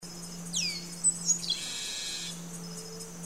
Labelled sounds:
Chestnut-capped Blackbird (Chrysomus ruficapillus)
- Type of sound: song
- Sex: male
- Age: adult
- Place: Patrocínio, Minas Gerais State, Brazil
- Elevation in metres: 950
- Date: 2022-03-27 15:00